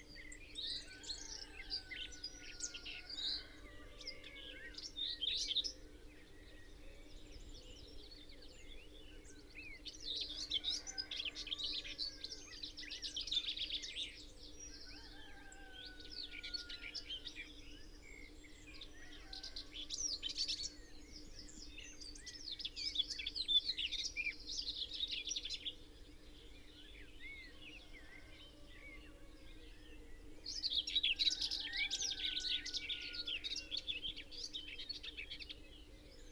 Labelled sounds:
Common Whitethroat (Curruca communis)